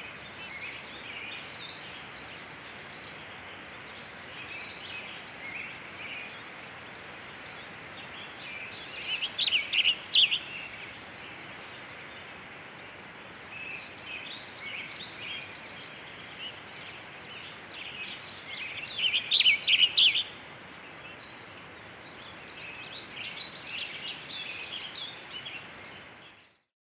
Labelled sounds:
Western Tanager (Piranga ludoviciana)
- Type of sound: song